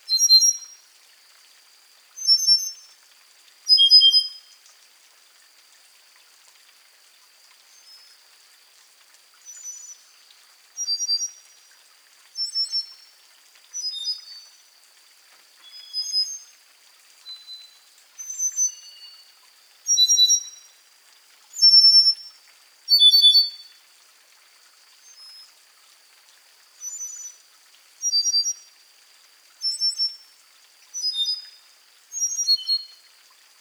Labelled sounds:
Andean Solitaire (Myadestes ralloides)
- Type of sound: song